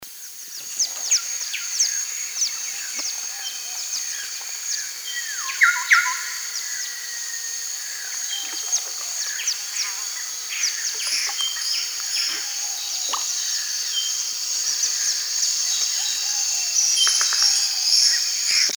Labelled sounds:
Chapman's Swift (Chaetura chapmani)
- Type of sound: call
- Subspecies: viridipennis
- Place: Loreto: 'Yavari Camp 1', ca. 30 km NE of Colonia Angamos, Brazil
- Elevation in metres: 140
- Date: 2003-03-31 06:30